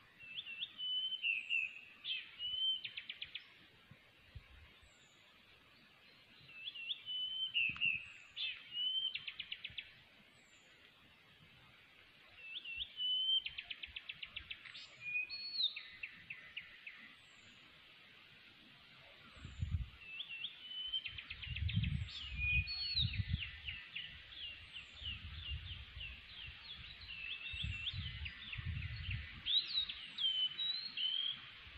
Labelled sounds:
Mountain Yellow Warbler (Iduna similis)
- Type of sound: song